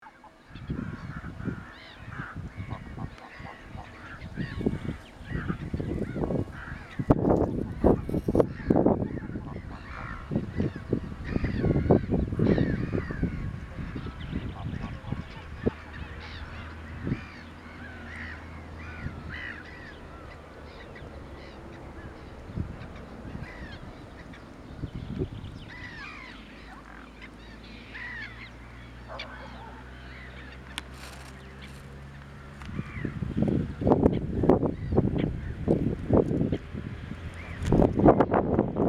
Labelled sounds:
Black-headed Gull (Chroicocephalus ridibundus)
- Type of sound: call, flight call
- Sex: female, male
- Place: Medyn, Pidvolochys'kyi district, Ternopil's'ka oblast, Ukraine
- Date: 2018-04-08 10:56